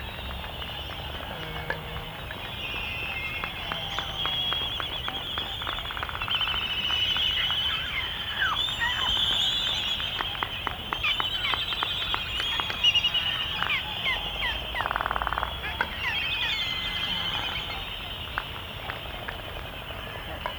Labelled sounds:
Laysan Albatross (Phoebastria immutabilis)
- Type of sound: call